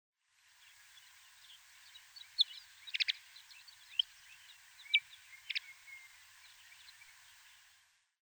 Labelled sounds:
Thick-billed Longspur (Rhynchophanes mccownii)
- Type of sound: call
- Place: Van Tassel Rd by Nebraska state line, Torrington, Wyoming, United States
- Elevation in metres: 1300
- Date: 2013-05-18 13:35